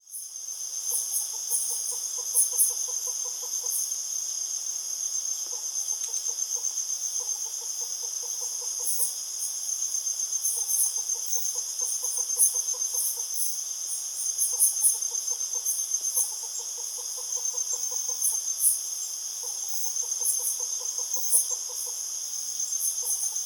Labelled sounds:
Andaman Scops Owl (Otus balli)
- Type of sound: song
- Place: Kalatang, South Andaman County, Andaman and Nicobar Islands, India
- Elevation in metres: 90
- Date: 2022-12-12 19:00